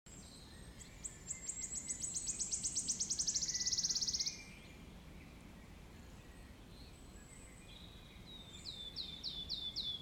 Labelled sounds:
Wood Warbler (Phylloscopus sibilatrix)
- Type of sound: song
- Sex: male
- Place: Bohlingen (near Singen), Freiburg, Baden-Württemberg, Germany
- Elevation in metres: 600
- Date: 2022-05-20 06:30